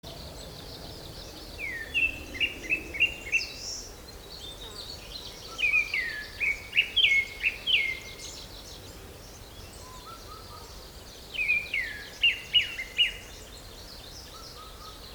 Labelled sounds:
Grey-backed Thrush (Turdus hortulorum)
- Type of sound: song
- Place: Khasanskiy rayon, Primorskiy kray, Russian Federation
- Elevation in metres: 130
- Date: 2016-05-18 10:00